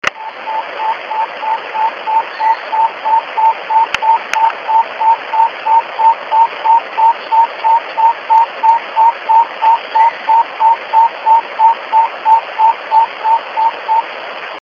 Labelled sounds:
Spotted Bamboowren (Psilorhamphus guttatus)
- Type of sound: song
- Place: Taquaril - Petrópolis, Brazil
- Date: 2007-07-23 11:37